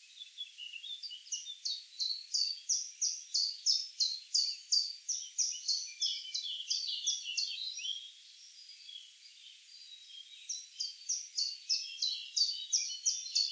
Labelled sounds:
Common Chiffchaff (Phylloscopus collybita)
- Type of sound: song